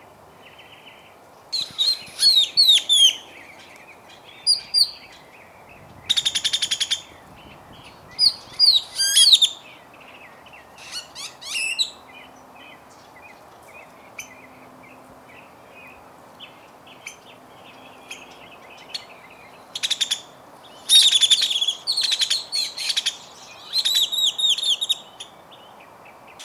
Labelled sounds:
Great-tailed Grackle (Quiscalus mexicanus)
- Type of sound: song